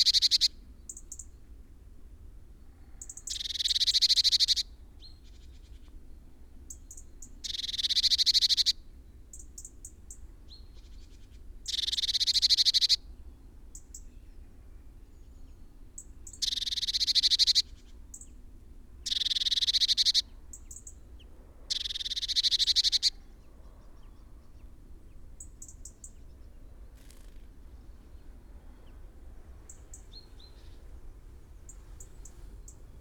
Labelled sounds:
Eurasian Blue Tit (Cyanistes caeruleus)
- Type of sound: call